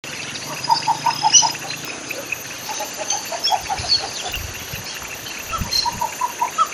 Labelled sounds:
Roseate Spoonbill (Platalea ajaja)
- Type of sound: song
- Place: Pisicultura - Goiânia, Goiânia, Goiás, Brazil
- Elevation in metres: 700
- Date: 2018-12-05 16:25